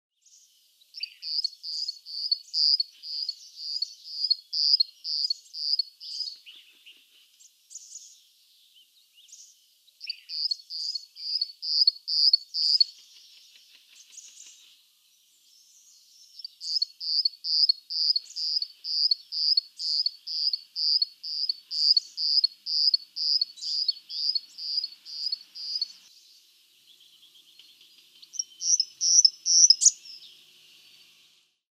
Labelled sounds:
Russet Bush Warbler (Locustella mandelli)